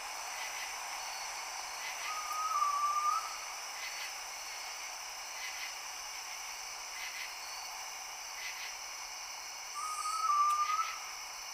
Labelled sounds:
Eastern Screech Owl (Megascops asio)
- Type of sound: call